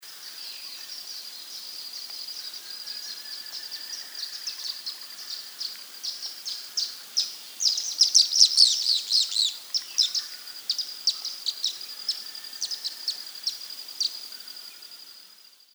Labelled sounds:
Grey-rumped Swift (Chaetura cinereiventris)
- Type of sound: call, song
- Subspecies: cinereiventris
- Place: Rio Doce State Park, Minas Gerais, Brazil
- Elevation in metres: 450
- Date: 1998-10-25 08:15